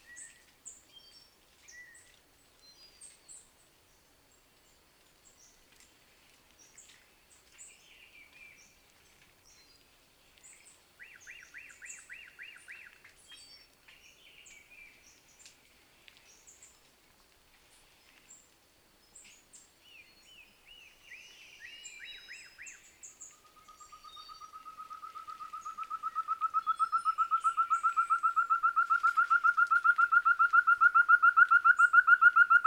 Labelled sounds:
Barred Antthrush (Chamaeza mollissima)
- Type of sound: song